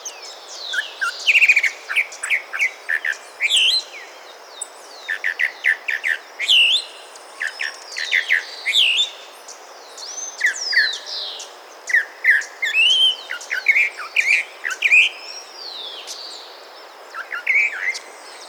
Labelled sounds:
Tropical Mockingbird (Mimus gilvus)
- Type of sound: song
- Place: Ukuku Rural Lodge, Juntas, Ibague, Tolima, Colombia @ (4.5585, -75.3275), Colombia
- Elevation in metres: 1900
- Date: 2020-08-10 10:00